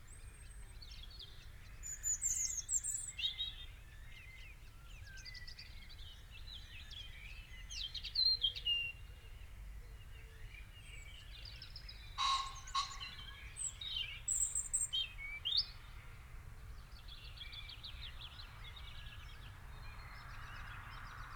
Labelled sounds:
European Robin (Erithacus rubecula)